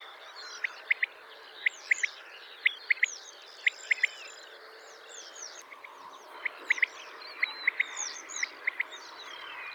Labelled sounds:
Common Quail (Coturnix coturnix)
- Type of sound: call
- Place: Grosseto town susburbs, Italy
- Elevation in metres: 0
- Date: 2010-06-24 05:30
- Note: male in a weath field